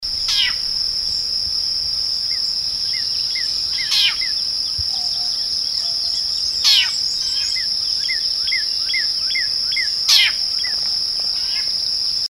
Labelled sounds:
Yellow-breasted Chat (Icteria virens)
- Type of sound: call
- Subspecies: virens
- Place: Seven Islands Wildlife Refuge, Knoxville, Tennessee, United States
- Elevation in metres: 150
- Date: 2012-06-17